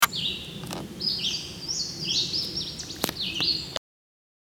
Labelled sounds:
Louisiana Waterthrush (Parkesia motacilla)
- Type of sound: song
- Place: Concord, Middlesex, Massachusetts, United States
- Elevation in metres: 25
- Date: 2013-06-26 07:45